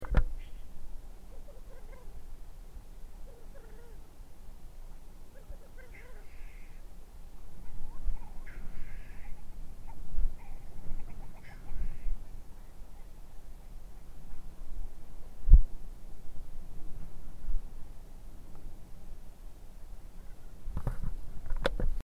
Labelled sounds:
Black Grouse (Lyrurus tetrix)
- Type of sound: call
- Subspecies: britannicus
- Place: Great Britain (near Coedpoeth), Wrexham Principal Area, Wales, United Kingdom
- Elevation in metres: 400
- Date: 2019-12-04 07:30